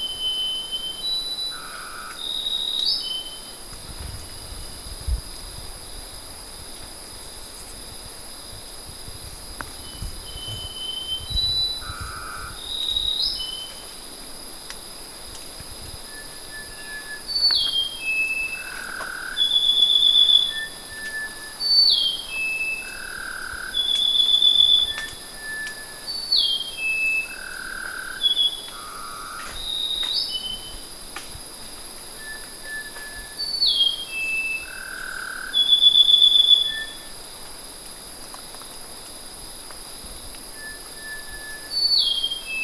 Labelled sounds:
Chestnut-breasted Wren (Cyphorhinus thoracicus)
- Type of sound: song